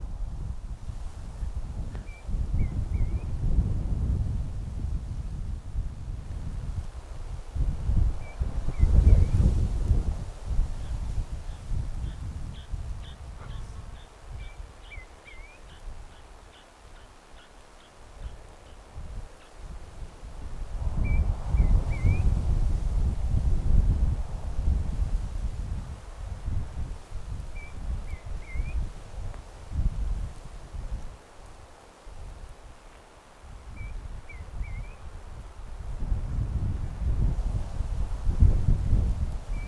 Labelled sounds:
Tawny Antpitta (Grallaria quitensis)
- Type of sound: song
- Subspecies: atuensis
- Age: adult
- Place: District of Leimebamba (near Chuquibamba), Chachapoyas Province, Amazonas, Peru
- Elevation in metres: 3600
- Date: 2022-07-01 15:00